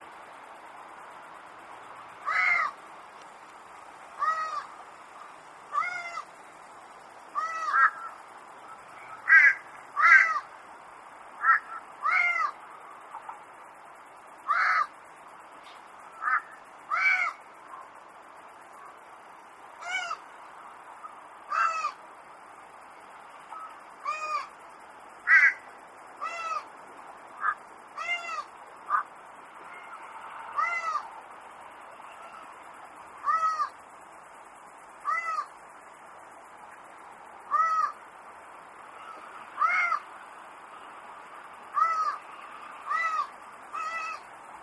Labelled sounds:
Channel-billed Cuckoo (Scythrops novaehollandiae)
- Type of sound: begging call
- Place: Minnippi Wetlands, Brisbane, Australia
- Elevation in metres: 50
- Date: 2010-01-18 10:47
- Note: juv birds begging, attended by Torresian Crows